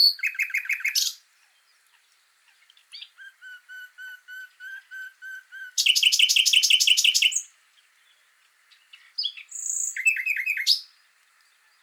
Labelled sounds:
Common Nightingale (Luscinia megarhynchos)
- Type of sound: song